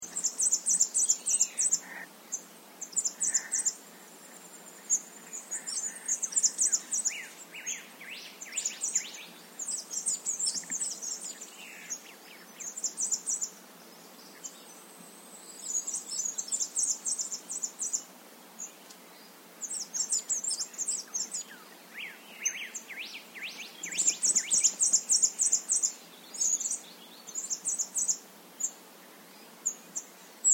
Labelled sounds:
Blue-capped Tanager (Sporathraupis cyanocephala)
- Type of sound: call, song
- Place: Siberia, Santa Cruz, Bolivia
- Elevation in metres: 2300
- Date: 1996-10-17
- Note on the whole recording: Party of four. At between 2200 and 2500 m